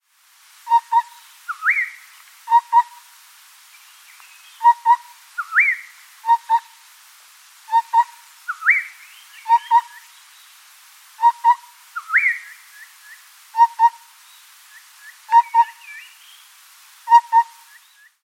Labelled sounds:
Southern Boubou (Laniarius ferrugineus)
- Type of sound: duet
- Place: Bathurst, South Africa
- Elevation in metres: 260
- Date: 2018-08-29 08:21
- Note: Calling from scrubby bush